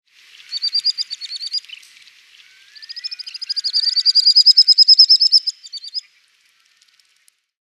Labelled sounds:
Common Sandpiper (Actitis hypoleucos)
- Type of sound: call, song
- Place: Nummer Een, Zeeland, Netherlands
- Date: 2011-08-02